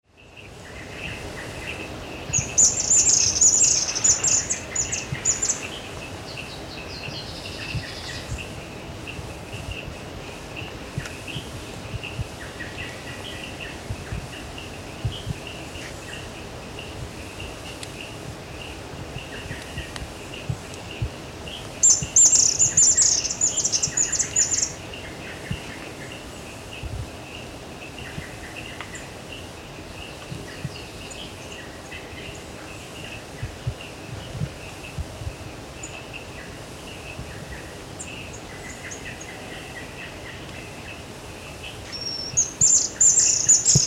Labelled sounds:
Black-capped Tyrannulet (Phyllomyias nigrocapillus)
- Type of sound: call
- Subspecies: nigrocapillus
- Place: Azuay: Cañayacu 7 km NNE Chaucha, Ecuador
- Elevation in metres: 3100
- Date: 1995-02-10 06:30